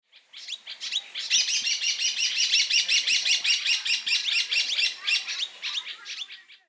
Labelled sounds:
Brown-hooded Kingfisher (Halcyon albiventris)
- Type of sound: call
- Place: Mjejane Private Game Reserve, Hectorspruit, Mpumalanga, South Africa
- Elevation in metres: 220
- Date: 2017-07-08 17:00
- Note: Loud, penetrating call of this species - the other call commonly heard in addition to the mellow descending "ki-ki-ki" song